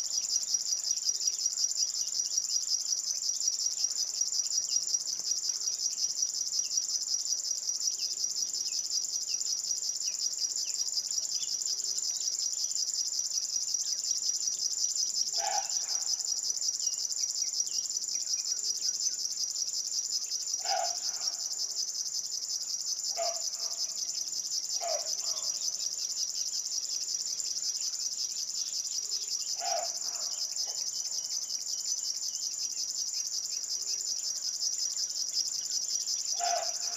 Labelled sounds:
River Warbler (Locustella fluviatilis)
- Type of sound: song